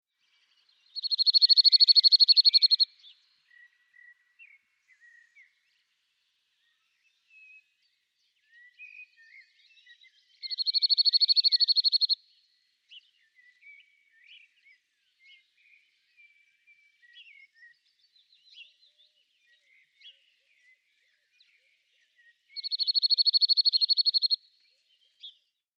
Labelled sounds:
Cirl Bunting (Emberiza cirlus)
- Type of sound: song
- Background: Merel)
- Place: Treignes, Namur, Belgium
- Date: 2007-06-02 08:05